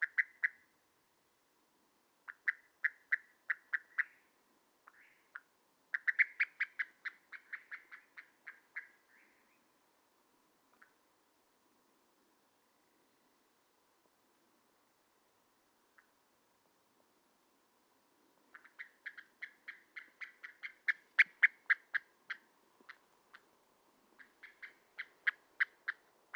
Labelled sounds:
European Nightjar (Caprimulgus europaeus)
- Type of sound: alarm call